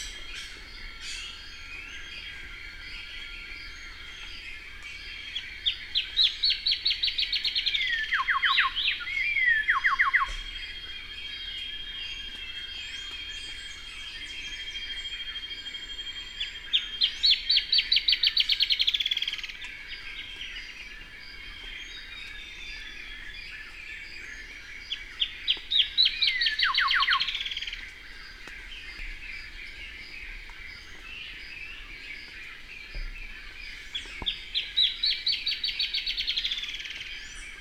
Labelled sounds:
Striated Antbird (Drymophila devillei)
- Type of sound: song